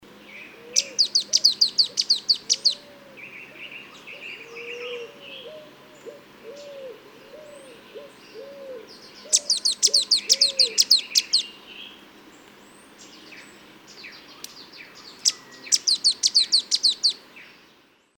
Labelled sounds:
Streak-capped Antwren (Terenura maculata)
- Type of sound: call
- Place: Parque do Zizo, Sao Paulo state, Brazil
- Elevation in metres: 650
- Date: 2006-11-06 06:43
- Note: Edge of humid forest. After playback of song